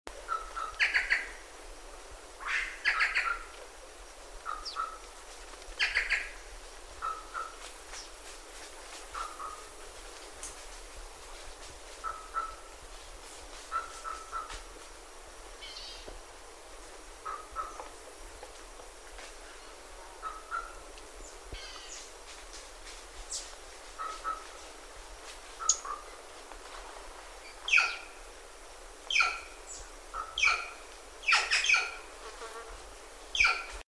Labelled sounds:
Plush-crested Jay (Cyanocorax chrysops)
- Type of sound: call
- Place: Estancia Kanguery, PN San Rafael, Paraguay
- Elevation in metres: 300
- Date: 2007-03-19
- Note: several call types. score for short rattle